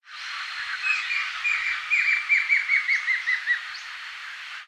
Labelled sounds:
Buff-throated Woodcreeper (Xiphorhynchus guttatus)
- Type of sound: call
- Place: Villa Rica Coffee plantations, Pasco, Peru
- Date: 2008-08-02 07:00
- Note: ID certainty 90%. (Archiv. tape 535 side A track 130 seq. A)